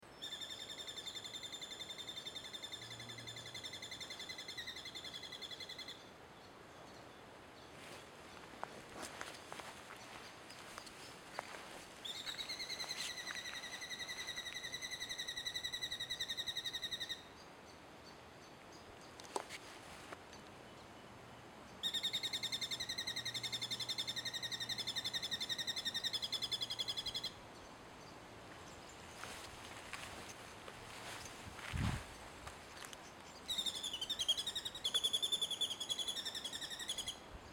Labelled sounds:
Brown Goshawk (Accipiter fasciatus)
- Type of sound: call
- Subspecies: fasciatus
- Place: Point Addis, VIC, Australia
- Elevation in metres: 20
- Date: 2013-01-15 14:00
- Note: An immature bird calling from high in a tree